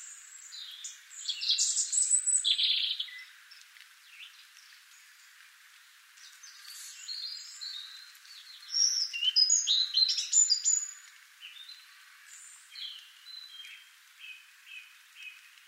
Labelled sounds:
European Robin (Erithacus rubecula)
- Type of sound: song